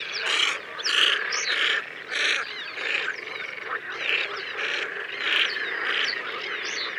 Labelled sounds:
Common Pochard (Aythya ferina)
- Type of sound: call
- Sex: female
- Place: Nagļi, Nagļu pagasts, Latvia
- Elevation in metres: 90
- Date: 2007-05-29 21:25
- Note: Calling in flight